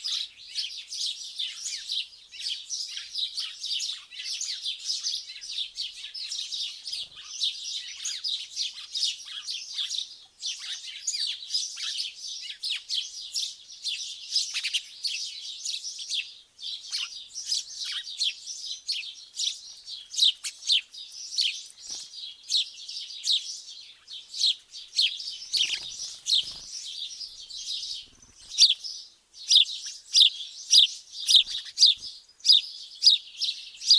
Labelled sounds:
House Sparrow (Passer domesticus)